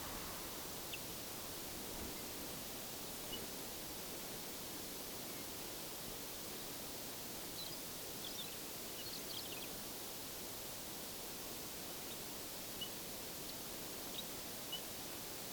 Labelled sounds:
Thick-billed Longspur (Rhynchophanes mccownii)